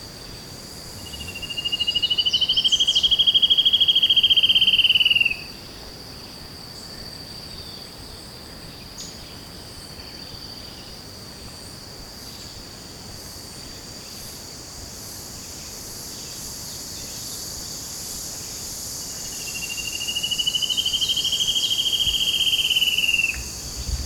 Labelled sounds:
Spot-backed Antshrike (Hypoedaleus guttatus)
- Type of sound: song
- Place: PP Urugua-i, Misiones, Argentina
- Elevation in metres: 320
- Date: 2018-12-02 08:30